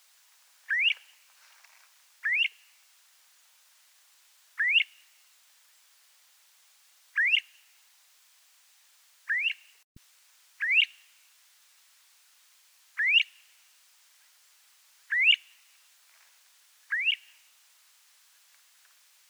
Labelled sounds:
LeConte's Thrasher (Toxostoma lecontei)
- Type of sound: call